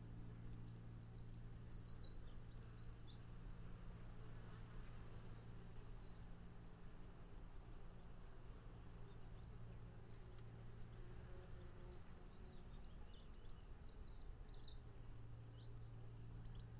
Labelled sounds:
Eurasian Wren (Troglodytes troglodytes)
- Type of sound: subsong